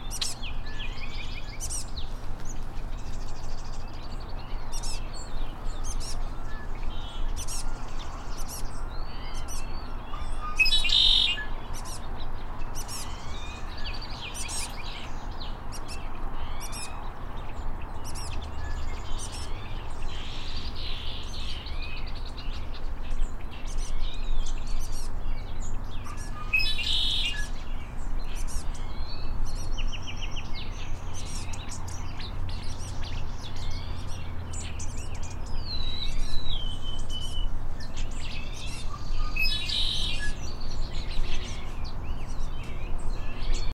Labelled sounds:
Chestnut-backed Chickadee (Poecile rufescens)
- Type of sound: call